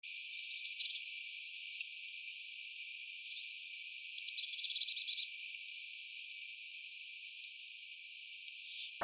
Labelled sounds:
Eurasian Blue Tit (Cyanistes caeruleus)
- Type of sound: call
- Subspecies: satunini
- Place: Elbrusskiy rayon, Kabardino-Balkarskaya Republits, Russian Federation
- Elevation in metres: 900
- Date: 2016-10-11 07:00